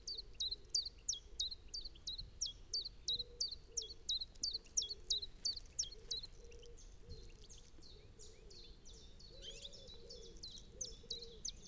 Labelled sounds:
Common Chiffchaff (Phylloscopus collybita)
- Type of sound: song